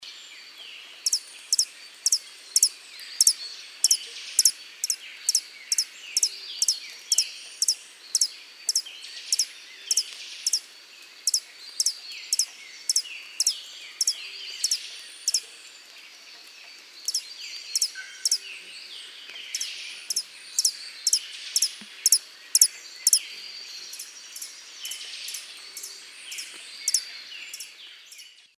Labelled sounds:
Versicolored Emerald (Chrysuronia versicolor)
- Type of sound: song
- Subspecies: versicolor
- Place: Intervales State Park. Carmo road, Brazil
- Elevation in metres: 800
- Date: 2003-10-28 06:39
- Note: Montane forest. Perched on a branch overhanging the road, 5-6 m above ground